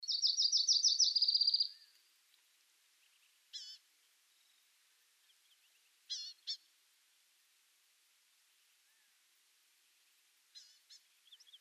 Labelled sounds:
Lucy's Warbler (Leiothlypis luciae)
- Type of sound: song
- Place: San Simon Cienega, Cochise County, Arizona, United States
- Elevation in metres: 1100
- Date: 2015-04-24 07:04
- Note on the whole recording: singing while foraging in mesquites